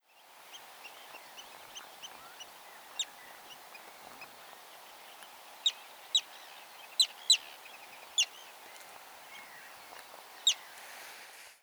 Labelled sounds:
Arctic Tern (Sterna paradisaea)
- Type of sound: flight call
- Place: Esiküla, Hiiu County, Estonia
- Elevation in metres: 0
- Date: 2022-05-15 09:00